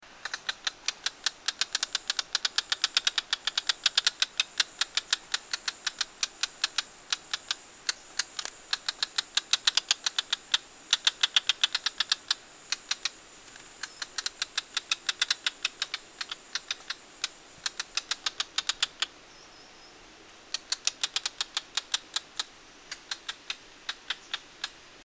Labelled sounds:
Toucan Barbet (Semnornis ramphastinus)
- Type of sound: bill snaps
- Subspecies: caucae
- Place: RNA Las Tangaras, Choco, Colombia
- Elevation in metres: 1800
- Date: 2011-06-24 08:20
- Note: natural sonation; bill snaps from a bird part of a group of four that was interacting with another group of three-four